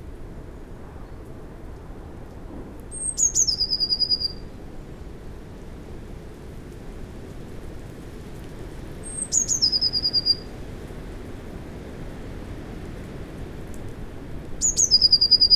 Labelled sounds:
Eurasian Blue Tit (Cyanistes caeruleus)
- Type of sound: song